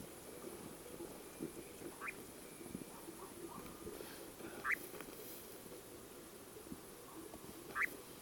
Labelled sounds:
European Nightjar (Caprimulgus europaeus)
- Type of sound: flight call
- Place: Villepail, Mayenne, Pays de la Loire, France
- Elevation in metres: 340
- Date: 2021-07-02 10:00